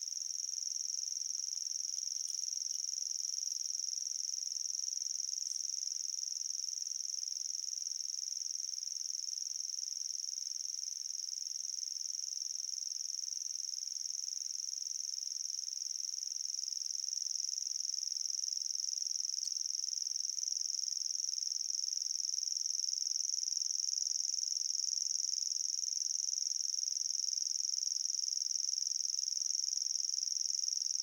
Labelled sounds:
Common Grasshopper Warbler (Locustella naevia)
- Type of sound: song